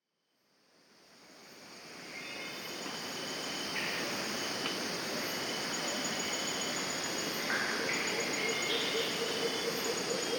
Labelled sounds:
New Guinea Bronzewing (Henicophaps albifrons)
- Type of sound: song
- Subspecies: albifrons
- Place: near Marandan Weser, Batanta, Indonesia
- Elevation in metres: 30
- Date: 2019-08-23 17:30